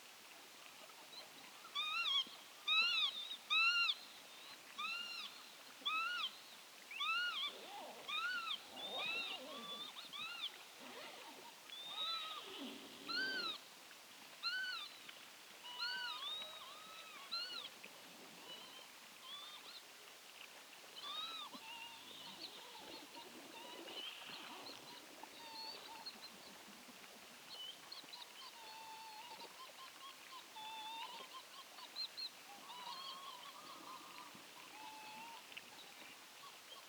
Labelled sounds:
Northern Lapwing (Vanellus vanellus)
- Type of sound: nocturnal flight call
- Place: Durgun, Khovd, Mongolia
- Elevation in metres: 1200
- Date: 2022-09-05 06:00